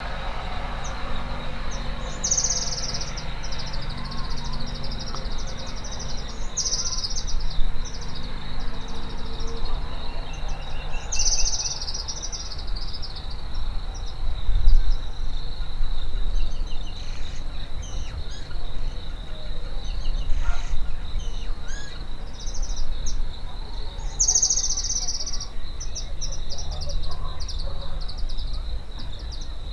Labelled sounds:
Madagascar Mannikin (Lepidopygia nana)
- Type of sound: call, song
- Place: Antananarivo, Antananarivo Avaradrano, Antananarivo Province, Madagascar
- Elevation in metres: 1300
- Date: 2020-12-27 18:50